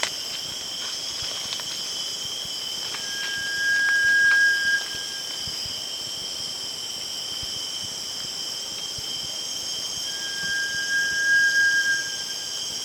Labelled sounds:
Rail-babbler (Eupetes macrocerus)
- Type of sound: song
- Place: Peninsular Malaysia (near Simpang Pertang), Negeri Sembilan, Malaysia
- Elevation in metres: 100
- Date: 1984-08-04 09:00